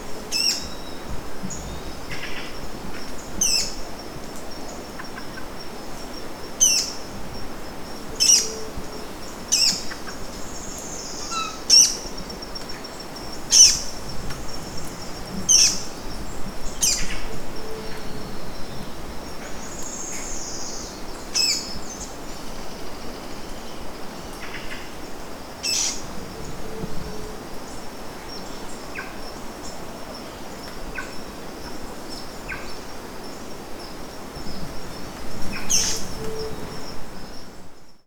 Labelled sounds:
Buff-browed Foliage-gleaner (Syndactyla rufosuperciliata)